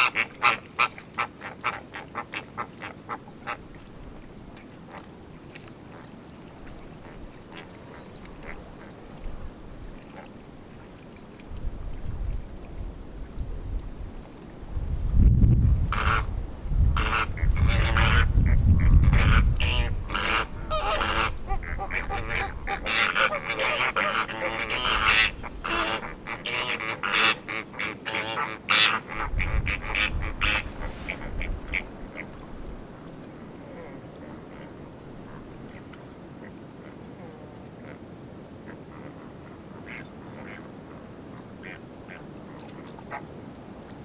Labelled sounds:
American Flamingo (Phoenicopterus ruber)